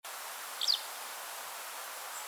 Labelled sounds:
Eurasian Skylark (Alauda arvensis)
- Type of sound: flight call
- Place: Tessenderlo, Limburg, Vlaanderen, Belgium
- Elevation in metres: 20
- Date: 2020-10-20 09:35